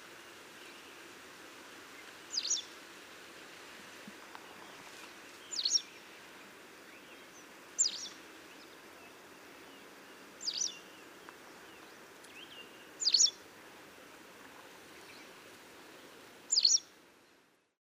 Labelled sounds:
White Wagtail (Motacilla alba)